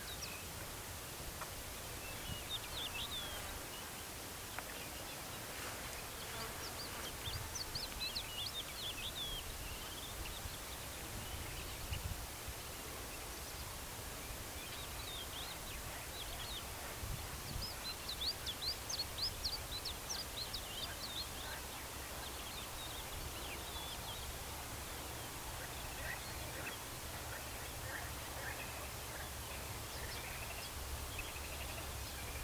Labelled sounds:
Common Chiffchaff (Phylloscopus collybita)
- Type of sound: song